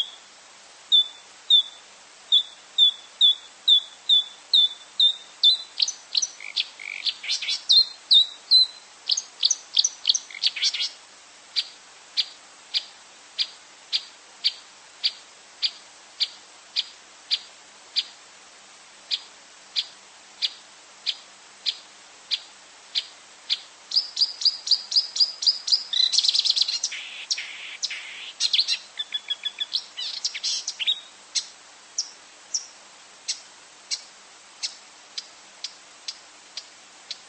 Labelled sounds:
Marsh Warbler (Acrocephalus palustris)
- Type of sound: song